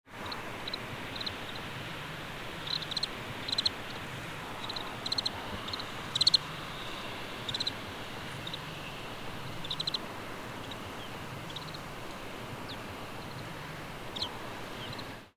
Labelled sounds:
Lapland Longspur (Calcarius lapponicus)
- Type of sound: flight call
- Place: Oyhut Game Range, Ocean Shores, Grays Harbor, Washington, United States
- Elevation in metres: 10
- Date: 2012-10-06 12:00
- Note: A group of birds flying past. Not the best recording, but since this voc type is not well represented on XC I thought it was worth the upload